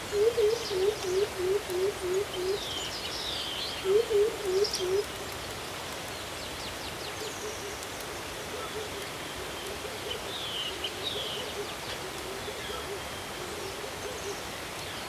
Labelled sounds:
Blue-headed Coucal (Centropus monachus)
- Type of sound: song
- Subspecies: monachus
- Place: Castle Forest, Mount Kenya, Kirinyaga County, Kenya
- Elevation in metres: 2100
- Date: 2022-12-13 06:33
- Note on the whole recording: Bird moving from bush to bush in thicket at edge of glade in montane forest. Recording amplified and high pass filter applied using Audacity